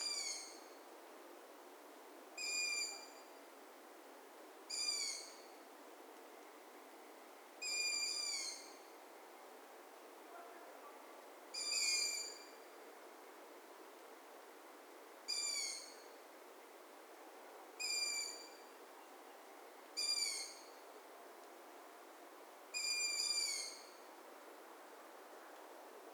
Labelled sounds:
Long-eared Owl (Asio otus)
- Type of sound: begging call